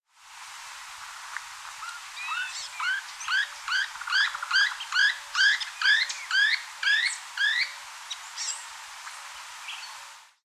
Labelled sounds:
Stripe-necked Tody-Tyrant (Hemitriccus striaticollis)
- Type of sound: song
- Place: Morro de Calzada, San Martín, Peru
- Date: 2008-01-03 17:50
- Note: ID certainty 80%. (Archiv. tape 525 side A track 152 seq. A)